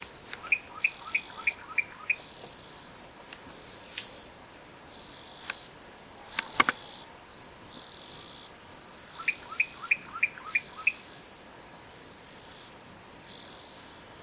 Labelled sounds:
Bokmakierie (Telophorus zeylonus)
- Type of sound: song
- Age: juvenile
- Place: Breede River DC, Cape Winelands, Western Cape, South Africa
- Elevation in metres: 440
- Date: 2016-12-14 10:20
- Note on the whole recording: Juvenile trying out the chowrr wookiwooki wooki call - not doing too badly ;-) The adult call can be heard here